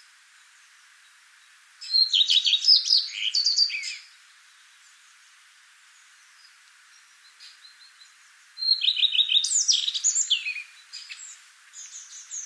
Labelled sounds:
Common Redstart (Phoenicurus phoenicurus)
- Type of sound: Song